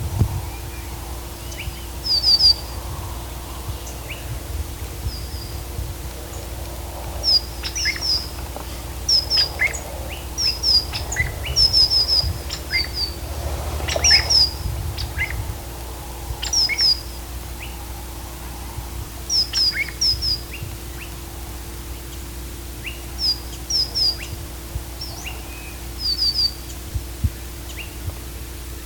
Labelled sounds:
West Mexican Euphonia (Euphonia godmani)
- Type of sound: song